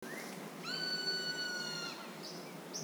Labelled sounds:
Short-tailed Hawk (Buteo brachyurus)
- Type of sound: song
- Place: Caconde, São Paulo, Brazil
- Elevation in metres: 900
- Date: 2020-08-25 06:30